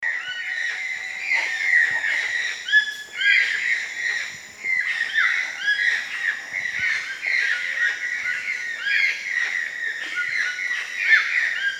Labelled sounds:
Channel-billed Toucan (Ramphastos vitellinus)
- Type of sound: alarm call, call, song
- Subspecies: vitellinus
- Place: Trilha do Buritizal - Serra do Viruá - Parque Nacional do Viruá, Brazil
- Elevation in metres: 90
- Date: 2012-12-09 07:00
- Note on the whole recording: Vários indivíduos vocalizando ao mesmo tempo de R. vitellinus e R. tucanus, talvez em reposta a presença de algum predador